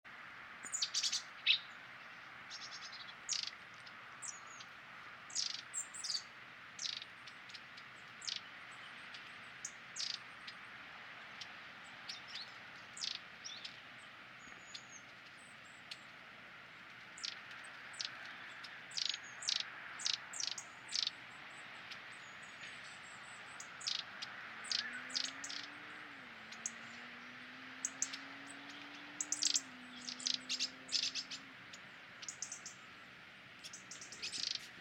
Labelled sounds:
Long-tailed Tit (Aegithalos caudatus)
- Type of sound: call
- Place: Aberdeen, Aberdeen City, Scotland, United Kingdom
- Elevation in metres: 0
- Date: 2017-10-11 10:00